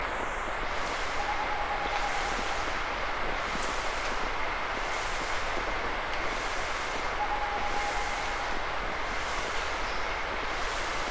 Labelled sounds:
White-throated Screech Owl (Megascops albogularis)
- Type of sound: song
- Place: Páramo del Zumbador, Tachira, Venezuela
- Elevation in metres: 2500
- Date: 1996-12-19 17:00
- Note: ID certainty 90%. (Archiv. tape 49 side B track 2 seq. A)